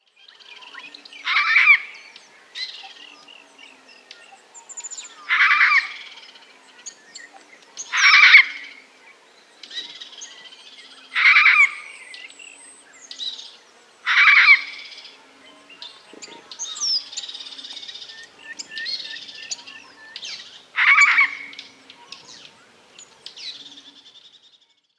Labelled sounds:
Major Mitchell's Cockatoo (Lophochroa leadbeateri)
- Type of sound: call
- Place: Bowra Station, near Cunnamulla, Queensland, Australia
- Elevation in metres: 200
- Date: 2015-10-14 09:00